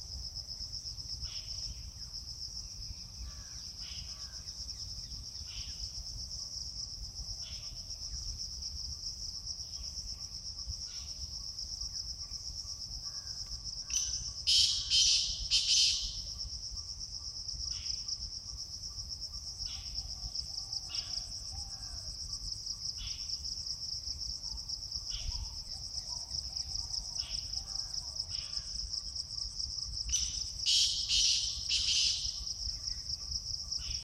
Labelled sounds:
Black Francolin (Francolinus francolinus)
- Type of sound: call